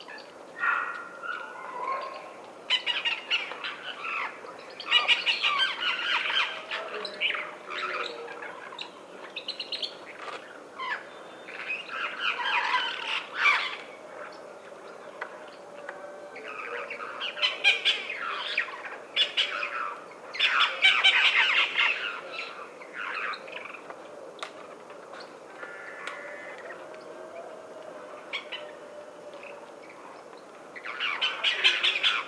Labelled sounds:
White-fronted Amazon (Amazona albifrons)